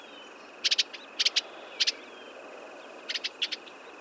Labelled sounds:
Eastern Bluebird (Sialia sialis)
- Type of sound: call
- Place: Mequon Nature Preserve, Mequon, WI, United States
- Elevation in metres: 220
- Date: 2013-10-12 07:30
- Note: Chit call. The calling bird was a male, and part of a flock of 7 perched in the tops of a clump of small trees. High-pass filter applied